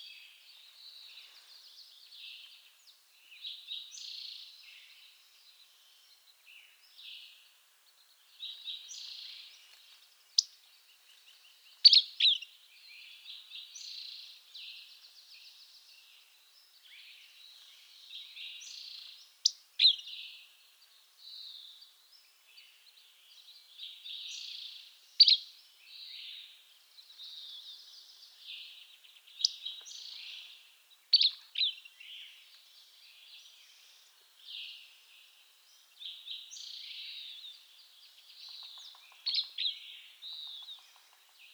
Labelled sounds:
Buff-breasted Flycatcher (Empidonax fulvifrons)